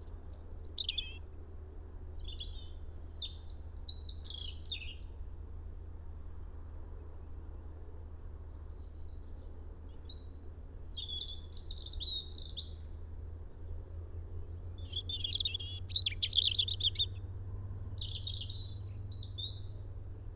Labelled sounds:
European Robin (Erithacus rubecula)
- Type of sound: song